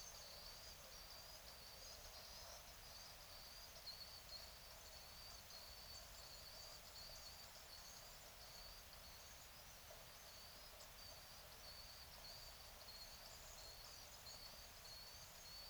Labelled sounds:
White-rumped Swift (Apus caffer)
- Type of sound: begging call